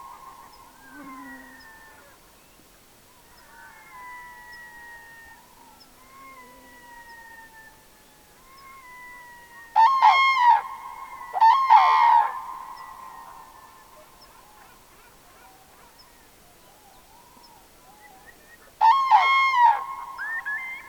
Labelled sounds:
Common Crane (Grus grus)